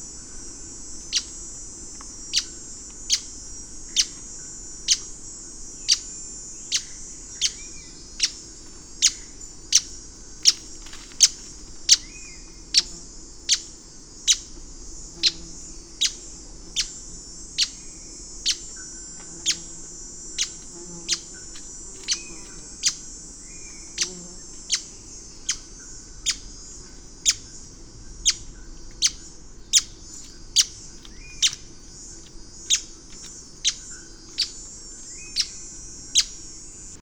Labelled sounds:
Buff-browed Foliage-gleaner (Syndactyla rufosuperciliata)
- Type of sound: call